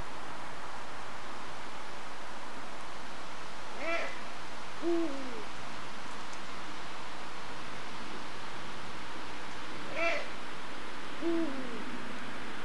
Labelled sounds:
Eurasian Eagle-Owl (Bubo bubo)